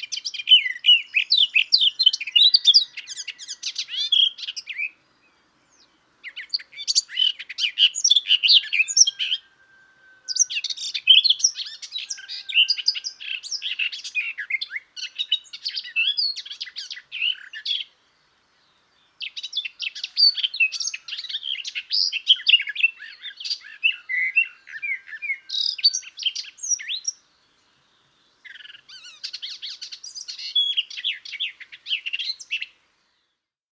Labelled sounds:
Garden Warbler (Sylvia borin)
- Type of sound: song